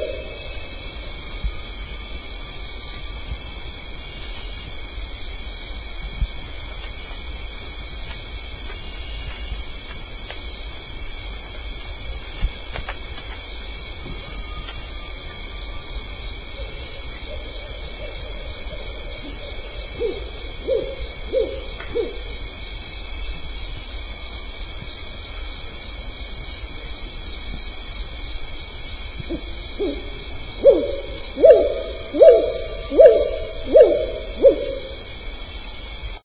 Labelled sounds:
Mottled Owl (Strix virgata)
- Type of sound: song